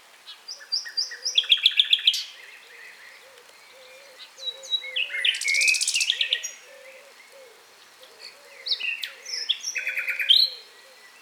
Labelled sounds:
Common Nightingale (Luscinia megarhynchos)
- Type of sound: song